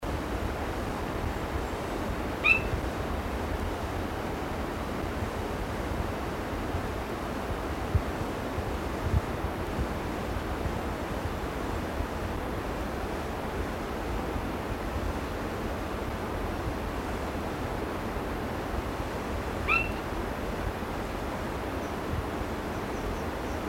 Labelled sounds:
Long-tailed Tapaculo (Scytalopus micropterus)
- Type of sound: call
- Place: Zamora-Chinchipe: left bank Río Numpatakaime (C. Plateado trail camp 1), Ecuador
- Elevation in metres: 1680
- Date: 2012-08-19 07:00